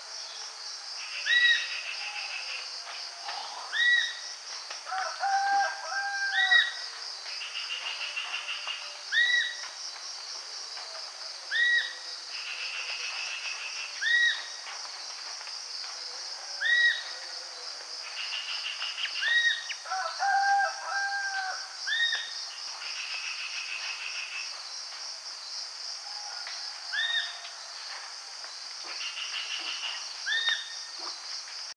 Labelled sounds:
Simeulue Scops Owl (Otus umbra)
- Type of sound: call